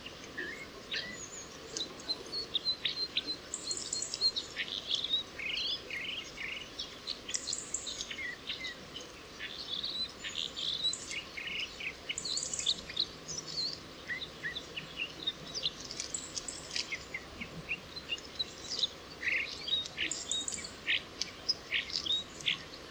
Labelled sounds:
Red Crossbill (Loxia curvirostra)
- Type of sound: song
- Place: Great Britain (near Hawkshead), Cumbria, England, United Kingdom
- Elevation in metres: 240
- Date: 2021-11-08 08:00